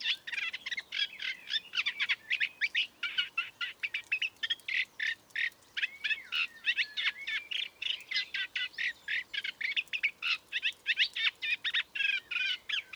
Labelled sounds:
Eurasian Reed Warbler (Acrocephalus scirpaceus)
- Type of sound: song